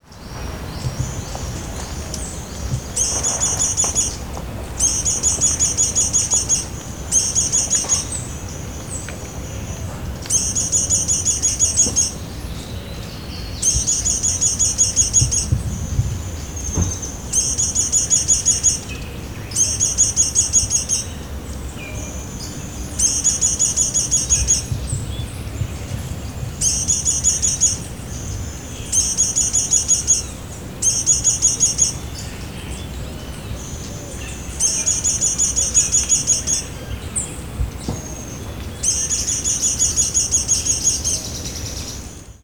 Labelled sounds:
White-throated Hummingbird (Leucochloris albicollis)
- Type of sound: song
- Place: Fazenda Pirahy, Itu, São Paulo, Brazil
- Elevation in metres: 600
- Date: 2019-07-27 06:45